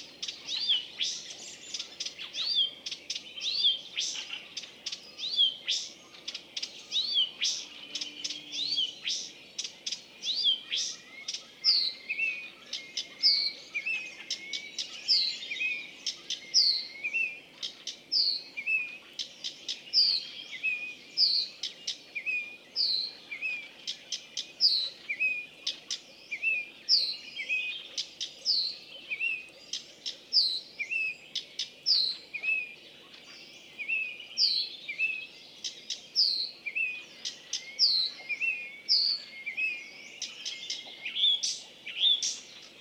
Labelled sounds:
Blyth's Reed Warbler (Acrocephalus dumetorum)
- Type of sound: song